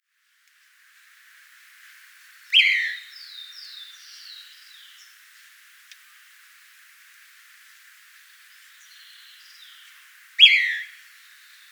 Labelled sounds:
Chilean Elaenia (Elaenia chilensis)
- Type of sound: begging call
- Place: Providencia, Santiago, Región Metropolitana, Chile
- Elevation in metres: 600
- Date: 2015-10-11 07:00